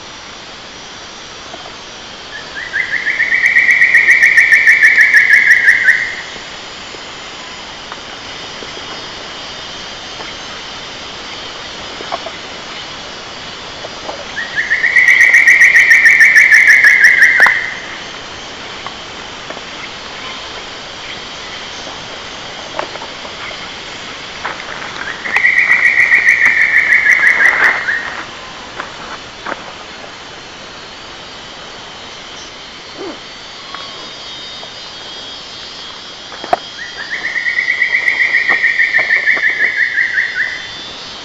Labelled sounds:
Buff-throated Woodcreeper (Xiphorhynchus guttatus)
- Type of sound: song